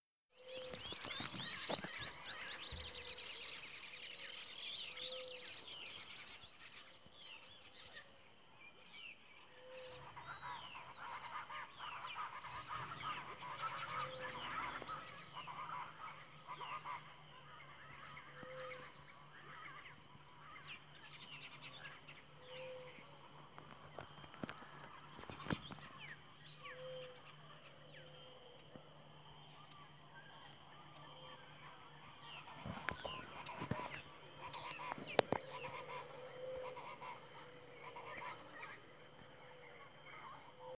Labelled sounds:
Pale-headed Jacamar (Brachygalba goeringi)
- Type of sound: call
- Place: Caño Orosi, Finca Candalayes, Vereda Candalayes, Trinidad, Casanare, Colombia
- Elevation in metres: 150
- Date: 2017-03-22 08:30